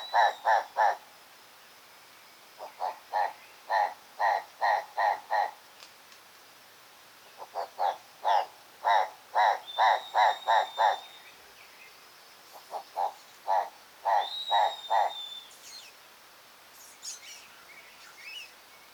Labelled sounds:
Hartlaub's Turaco (Tauraco hartlaubi)
- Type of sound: song